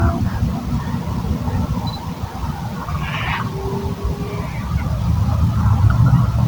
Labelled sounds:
Brown-headed Gull (Chroicocephalus brunnicephalus)
- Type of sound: call, song
- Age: adult
- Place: Kancheepuram (near Thiruvidanthai), Tamil Nadu, India
- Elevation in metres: 0
- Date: 2022-02-13 08:00
- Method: in the hand